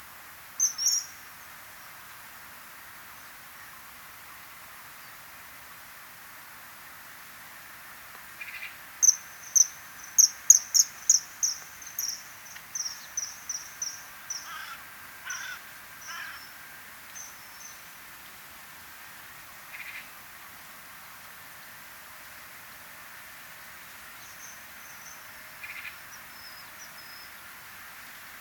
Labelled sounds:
Common Kingfisher (Alcedo atthis)
- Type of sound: flight call
- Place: Zagreb, City of Zagreb, Croatia
- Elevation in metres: 110
- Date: 2022-11-24 09:30